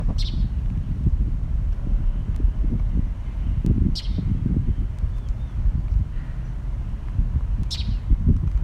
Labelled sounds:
Northern Mockingbird (Mimus polyglottos)
- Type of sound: call
- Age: adult
- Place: Ladd-Peebles Stadium, Mobile County, Alabama, United States
- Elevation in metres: 10
- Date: 2022-01-10 15:00
- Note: Single bird calling on the south side of the stadium parking area